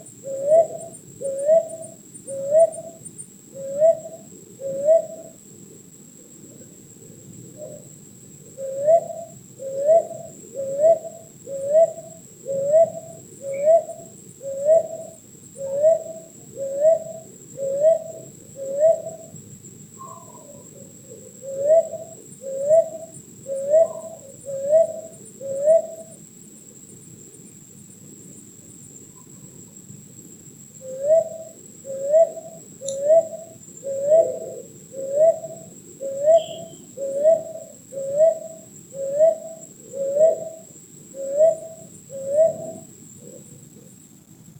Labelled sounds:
Brown Hawk-Owl (Ninox scutulata)
- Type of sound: call
- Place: IIT Madras, Chennai, Tamil Nadu, India
- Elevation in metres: 10
- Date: 2019-02-22 01:04